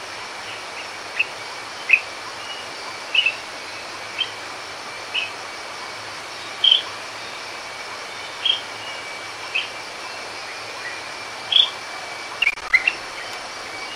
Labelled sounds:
Olive-winged Bulbul (Pycnonotus plumosus)
- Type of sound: call
- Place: Borneo Rainforest Lodge, Danum Valley, Sabah, Borneo, Malaysia
- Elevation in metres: 170
- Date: 2015-11-14 10:00